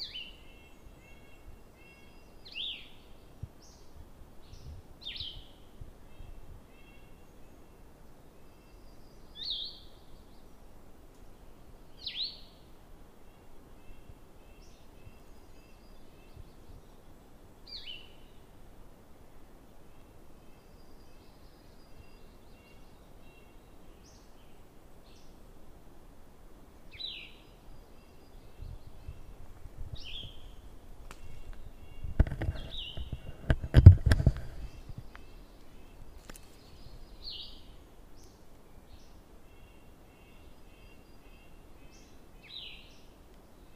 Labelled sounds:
Cassin's Vireo (Vireo cassinii)
- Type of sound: song